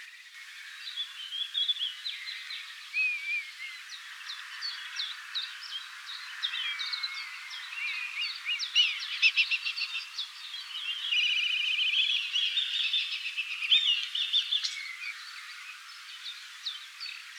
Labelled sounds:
Red Kite (Milvus milvus)
- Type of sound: call